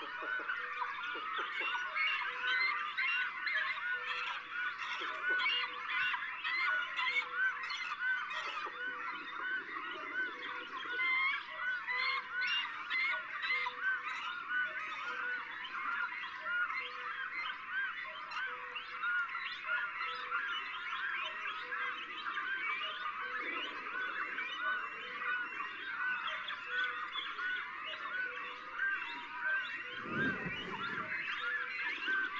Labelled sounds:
Great Cormorant (Phalacrocorax carbo)